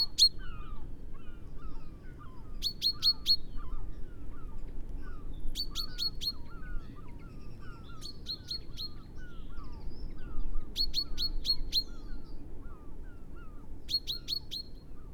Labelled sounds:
Common Chaffinch (Fringilla coelebs)
- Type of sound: song
- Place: Ryedale District (near Helperthorpe), North Yorkshire, England, United Kingdom
- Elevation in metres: 80
- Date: 2016-04-26 06:17
- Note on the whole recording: Chaffinch call ... not filtered ... parabolic